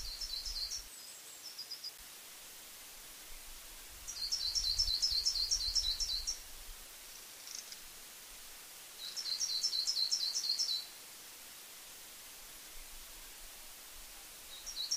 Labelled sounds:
Mistle Thrush (Turdus viscivorus)